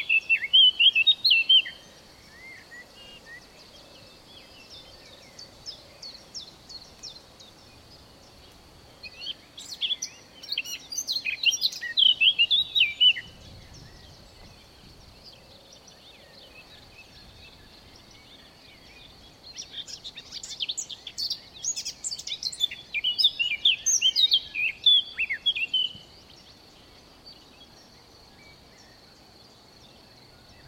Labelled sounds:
Eurasian Blackcap (Sylvia atricapilla)
- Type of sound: song